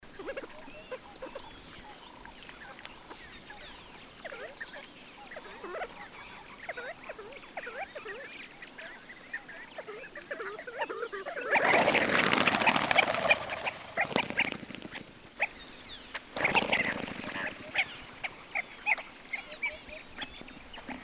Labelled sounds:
Chestnut-bellied Sandgrouse (Pterocles exustus)
- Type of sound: call, flight call
- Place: Buffalo Springs NP, Kenya
- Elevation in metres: 900
- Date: 2018-11-16 07:37